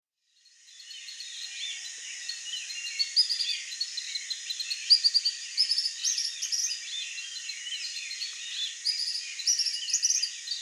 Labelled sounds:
Tropical Kingbird (Tyrannus melancholicus)
- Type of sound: dawn song
- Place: Esquinas lodge, Piedras Blancas NP, Puntarenas, Costa Rica
- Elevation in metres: 100
- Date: 2010-03-22 05:25
- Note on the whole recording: (Background: Great Kiskadee, Clay-coloured Thrush)